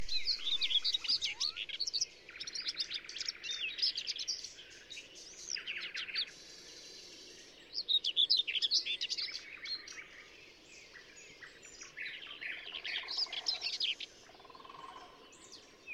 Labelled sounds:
Common Whitethroat (Curruca communis)
- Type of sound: song
- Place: Sweden Sandemar, Sweden
- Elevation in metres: 15
- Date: 2012-05-22